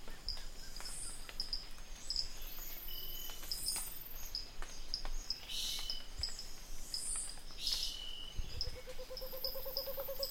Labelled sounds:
Cinnamon Screech Owl (Megascops petersoni)
- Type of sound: song